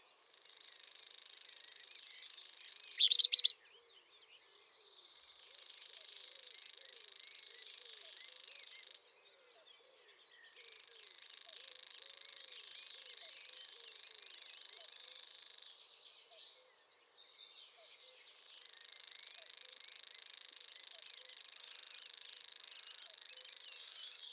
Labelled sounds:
Common Grasshopper Warbler (Locustella naevia)
- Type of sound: complex alarms from female, song
- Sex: female, male
- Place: Saint-Nom-la-Bretèche, Yvelines, Île-de-France, France
- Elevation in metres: 120
- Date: 2020-05-10 06:30